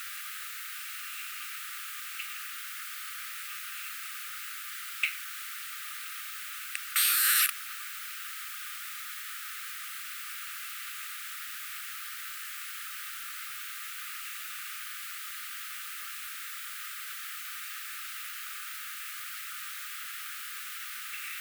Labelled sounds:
Saint-Paul's Bright Bush-cricket (Poecilimon sanctipauli)